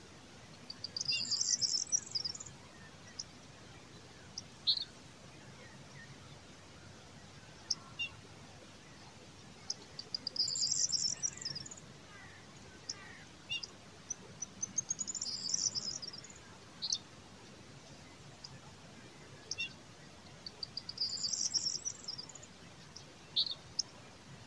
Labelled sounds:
Black-headed Bunting (Emberiza melanocephala)
- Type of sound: call